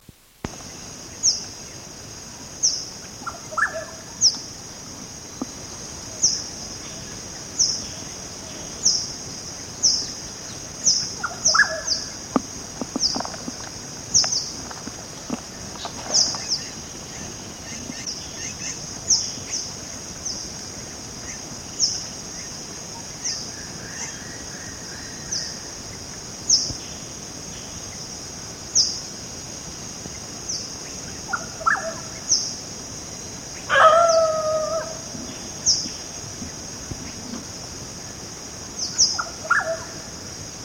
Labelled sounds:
Dusky-brown Oriole (Oriolus phaeochromus)
- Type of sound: song
- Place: Halmahera; near Domato (Kali Batu Putih), Indonesia
- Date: 1987-07-27
- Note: Previously published on AVoCet as AV5362. Certainty: 100%. ID determined by: not specifically indicated; recordist normally sees birds recorded and indicates if any question. GPS: estimate from Google Earth